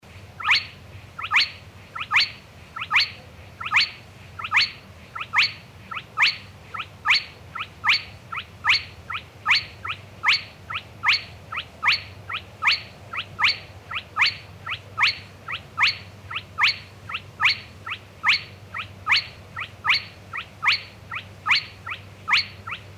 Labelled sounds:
Spotted Crake (Porzana porzana)
- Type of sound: birds
- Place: Denmark Bruunshåb 15 song, songs of, Denmark
- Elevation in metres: 2
- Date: 1997-07-14 23:00